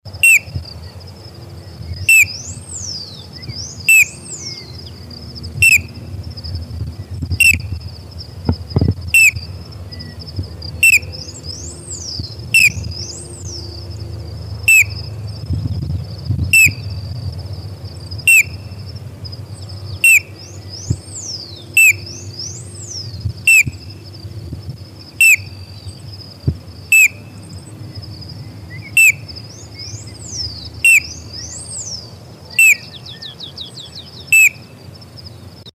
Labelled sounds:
Collared Crescentchest (Melanopareia torquata)
- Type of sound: song
- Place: Tapira, Minas Gerais State, Brazil
- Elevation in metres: 1100
- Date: 2005-02-15 09:00